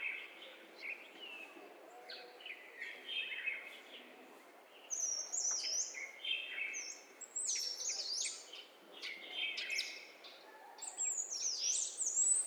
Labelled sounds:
Yellow-browed Warbler (Phylloscopus inornatus)